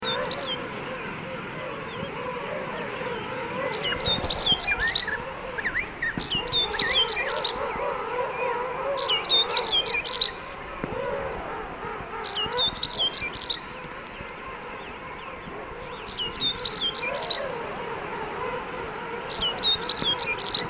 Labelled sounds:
South Georgia Pipit (Anthus antarcticus)
- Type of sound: song
- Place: Salisbury Plain, South Georgia, Antarctica
- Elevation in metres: 0
- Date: 2015-12-24 10:00
- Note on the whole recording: flight display song